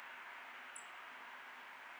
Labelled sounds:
Song Thrush (Turdus philomelos)
- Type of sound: nocturnal flight call
- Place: Vigo, Pontevedra, Galicia, Spain
- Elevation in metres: 30
- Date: 2024-02-02 05:16